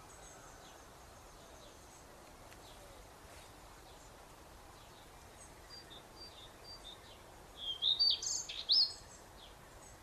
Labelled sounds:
Common Redstart (Phoenicurus phoenicurus)
- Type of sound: song